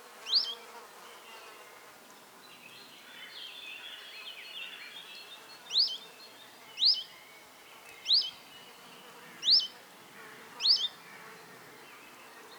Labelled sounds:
Common Chiffchaff (Phylloscopus collybita)